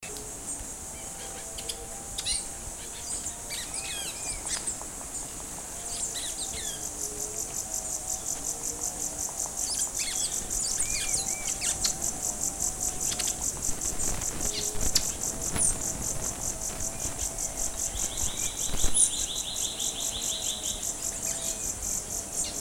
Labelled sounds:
Guira Tanager (Hemithraupis guira)
- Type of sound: song
- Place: Puerto Boyacá, Boyacá, Colombia
- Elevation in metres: 220
- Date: 2017-06-14 10:00
- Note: Whit mixed flock